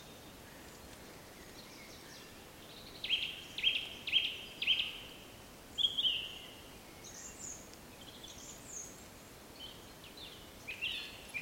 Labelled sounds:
Song Thrush (Turdus philomelos)
- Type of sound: song